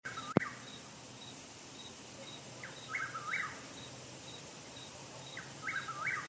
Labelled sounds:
Chuck-will's-widow (Antrostomus carolinensis)
- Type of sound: song
- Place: San Marcos, Hays County, Texas, United States
- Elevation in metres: 220
- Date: 2015-04-14 20:43
- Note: Habitat: Ashe Juniper and Live Oak woodland on rocky soil, ground slightly sloping. Bird was heard about 30 minutes after sunset. Light was failing and the walking trail was getting really difficult to see. Weather: Clear sky, no wind. 65 degrees F